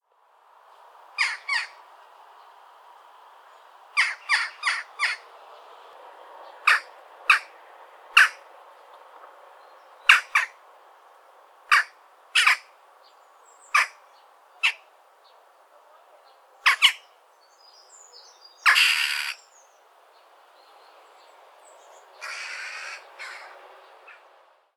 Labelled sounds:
Western Jackdaw (Coloeus monedula)
- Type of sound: call
- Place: Heide-Ruesdorf, Dithmarschen, Schleswig-Holstein, Germany
- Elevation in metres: 7
- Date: 2011-09-27
- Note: in my garden; last calls while flying off